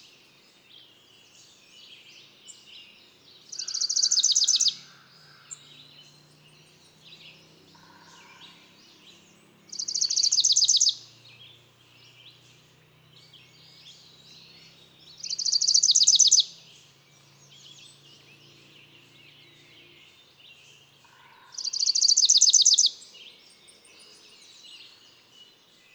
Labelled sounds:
Cerulean Warbler (Setophaga cerulea)